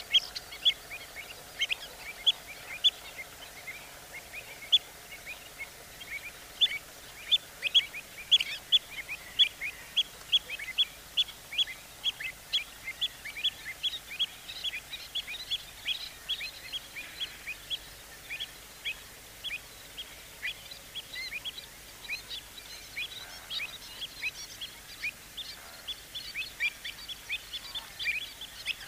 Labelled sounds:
Pied Avocet (Recurvirostra avosetta)